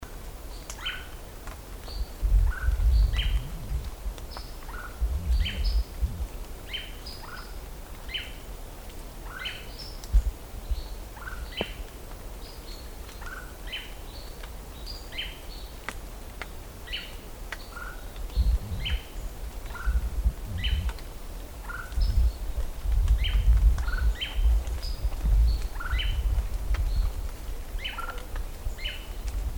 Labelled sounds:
Blue Manakin (Chiroxiphia caudata)
- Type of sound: call
- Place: Parque Nacional Itatiaia (Hotel Simon), Rio de Janeiro, Brazil
- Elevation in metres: 1080
- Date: 2004-02-24